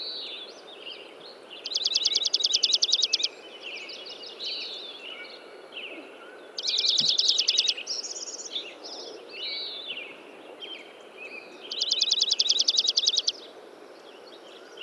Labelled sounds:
Dark-eyed Junco (Junco hyemalis)
- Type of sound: song